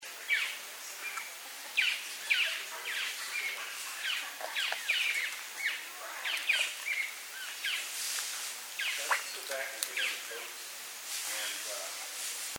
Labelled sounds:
Cherrie's Antwren (Myrmotherula cherriei)
- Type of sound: call, song
- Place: PN Jau, State of Amazonas, Brazil
- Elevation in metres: 30
- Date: 2015-09-13 10:00
- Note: Response to playback from a group (same as in XC287270) of unseen individuals in open flooded trees at edge of chavascal (short-stature igapo-like forest)